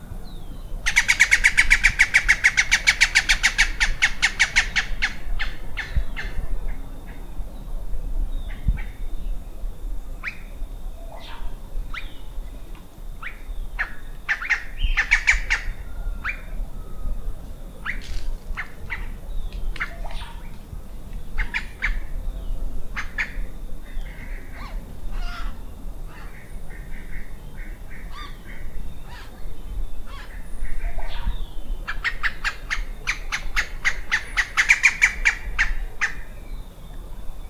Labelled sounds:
Russet-backed Oropendola (Psarocolius angustifrons)
- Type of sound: call
- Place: Finca Buenos Aires, Vereda Los Alpes, Recetor, Casanare, Colombia
- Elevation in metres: 2050
- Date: 2015-04-11 06:10